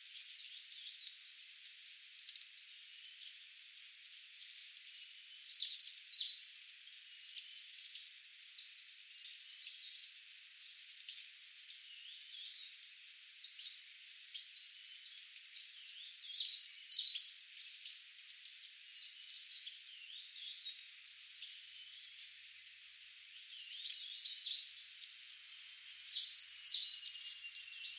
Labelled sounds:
Davison's Leaf Warbler (Phylloscopus intensior)
- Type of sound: song